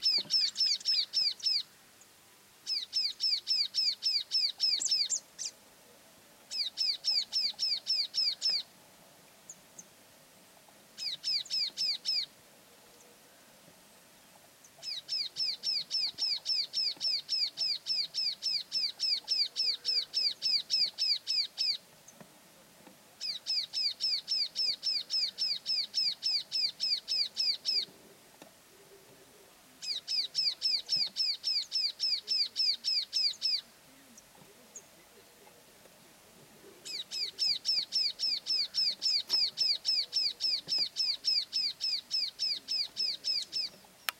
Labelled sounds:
Rufous-eared Warbler (Malcorus pectoralis)
- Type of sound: call
- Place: Grahamstown, Western District, Eastern Cape, South Africa
- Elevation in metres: 600
- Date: 2015-04-04 11:00
- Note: Bird seen sitting on top of a small bush